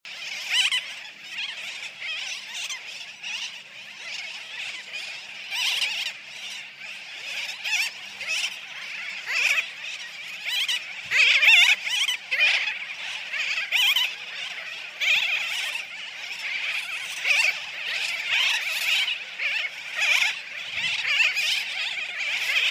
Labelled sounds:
Sooty Tern (Onychoprion fuscatus)
- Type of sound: call
- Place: Western Australia, Australia
- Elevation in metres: 10
- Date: 2014-11-15 8:07
- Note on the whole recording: Large nesting colony on limestone island with low shrubs